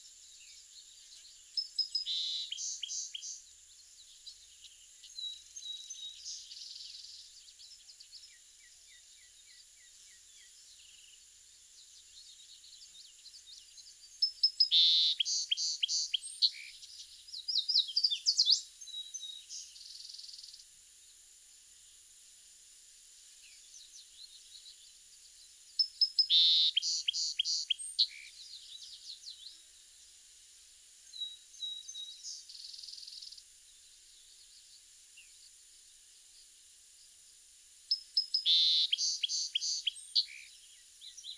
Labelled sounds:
Song Sparrow (Melospiza melodia)
- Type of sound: song